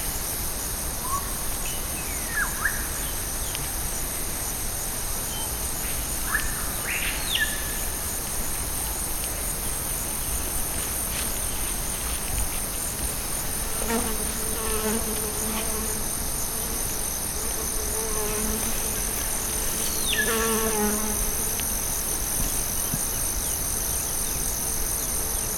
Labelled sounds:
White-eyed Starling (Aplonis brunneicapillus)